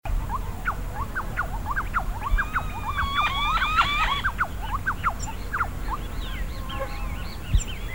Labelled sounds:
Bicolored Wren (Campylorhynchus griseus)
- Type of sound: song
- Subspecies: albicilius
- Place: Cano Clarin Viejo, Palermo, Isla de Salamanca, Magdalena, Colombia
- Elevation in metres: 2
- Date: 2001-05-15 07:30